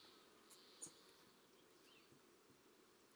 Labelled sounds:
Bolivian Warbling Finch (Poospiza boliviana)
- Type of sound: call
- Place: Carrasco, Cochabamba Department, Bolivia
- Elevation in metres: 3100
- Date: 2023-12-29 08:56